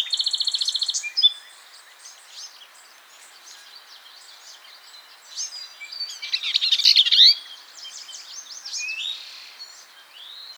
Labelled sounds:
Bell's Vireo (Vireo bellii)
- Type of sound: song